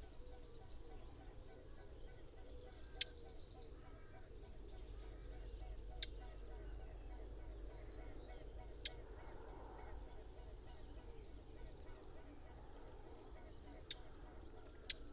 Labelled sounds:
Lesser Whitethroat (Curruca curruca)
- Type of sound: call